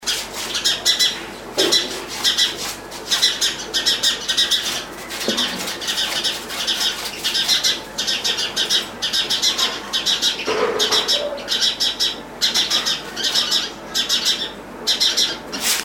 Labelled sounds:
House Sparrow (Passer domesticus)
- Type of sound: call
- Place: saldi, India
- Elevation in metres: 0
- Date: 2012-04-11